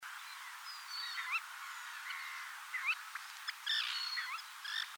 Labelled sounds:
Red Knot (Calidris canutus)
- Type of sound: call, flight call
- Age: juvenile
- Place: Świnoujście, West Pomeranian Voivodeship, Poland
- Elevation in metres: 0
- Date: 2021-08-12 09:00